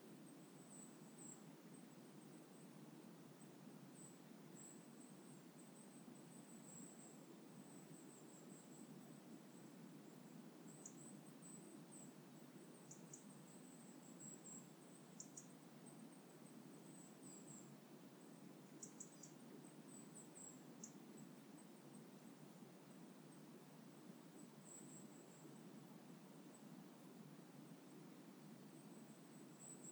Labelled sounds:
Goldcrest (Regulus regulus)
- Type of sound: call